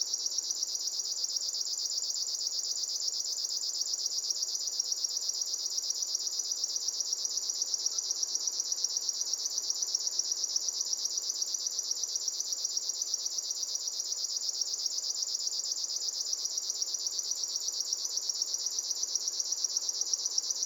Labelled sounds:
River Warbler (Locustella fluviatilis)
- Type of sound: song